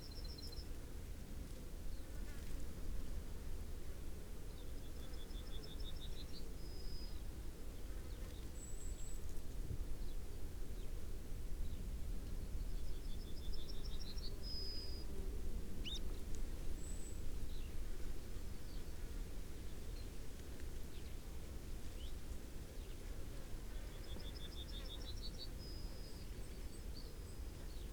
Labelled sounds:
Willow Warbler (Phylloscopus trochilus)